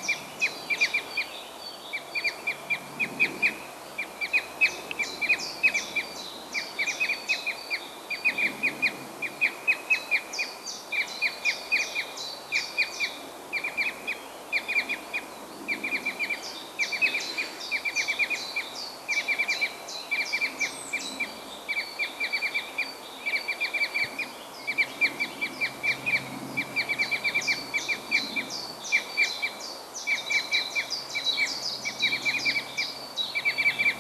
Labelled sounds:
Red Crossbill (Loxia curvirostra)
- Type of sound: call